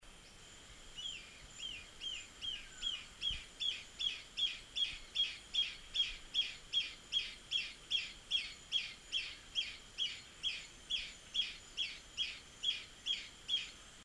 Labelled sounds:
Crescent-chested Puffbird (Malacoptila striata)
- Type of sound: song
- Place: RPPN Estação Veracel, Santa Cruz Cabrália, Bahia, Brazil
- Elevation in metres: 90
- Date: 2019-09-05 17:30